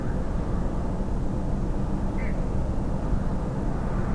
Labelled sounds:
Little Bittern (Ixobrychus minutus)
- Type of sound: nocturnal flight call
- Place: Moeskroen, Henegouwen, Waals Gewest, Belgium
- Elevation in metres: 40
- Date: 2022-05-17 01:00